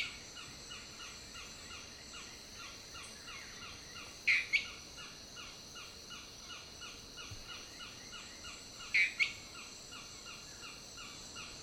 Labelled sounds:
Dwarf Tyrant-Manakin (Tyranneutes stolzmanni)